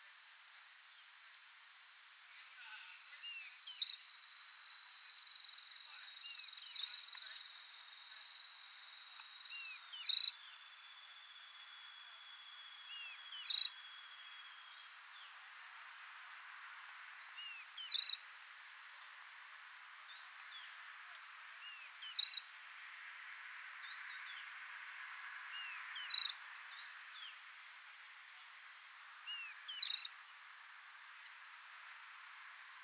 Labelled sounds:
Taiwan Fulvetta (Fulvetta formosana)
- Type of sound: song